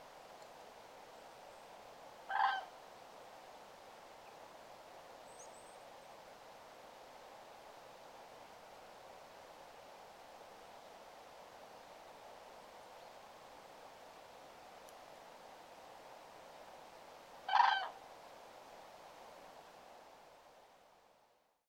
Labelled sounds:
Common Crane (Grus grus)
- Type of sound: flight call
- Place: Saulgé, Vienne, Nouvelle-Aquitaine, France
- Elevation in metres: 130
- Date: 2019-11-10 16:30